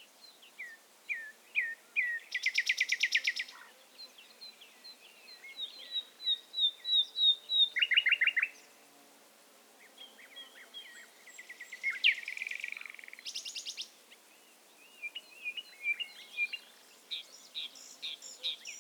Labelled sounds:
Common Nightingale (Luscinia megarhynchos)
- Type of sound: song